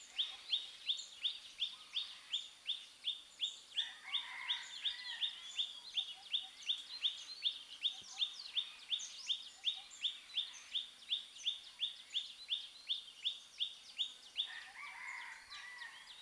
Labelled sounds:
Common Tailorbird (Orthotomus sutorius)
- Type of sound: song
- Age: adult
- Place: Petchaburi, Kaeng Krachan, Kum Nang Phaya Resort and environment, Thailand
- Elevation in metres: 220
- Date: 2023-02-07 08:56